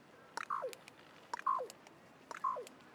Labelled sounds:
Carrion Crow (Corvus corone)
- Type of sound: alarm call, clucking
- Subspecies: corone
- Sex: female
- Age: adult
- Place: Jardin des Plantes, Paris, Paris, Île-de-France, France
- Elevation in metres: 40
- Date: 2019-12-14 17:00
- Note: Alice (nesting female) clucking during territorial display against trespassing neighbours Chad and Daphne. Distance: 1m Equipment: Tascam DR-100mkIII + Sennheiser ME66/K6 + Rycote Super Softie Edits: none